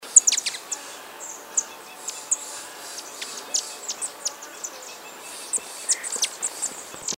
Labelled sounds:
Rufous-fronted Bushtit (Aegithalos iouschistos)
- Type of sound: call
- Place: Road to Chele La, Bhutan
- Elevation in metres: 3800
- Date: 2012-11-04 11:30
- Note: A large group seen along the road below the pass moving through fir and pine forest next to the road. Same group as XC11555